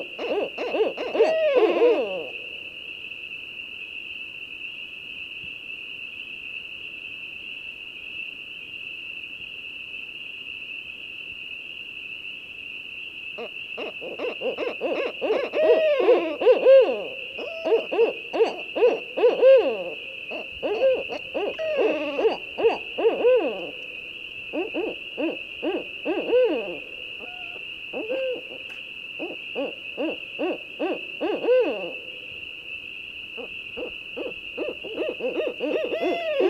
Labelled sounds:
Barred Owl (Strix varia)
- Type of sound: call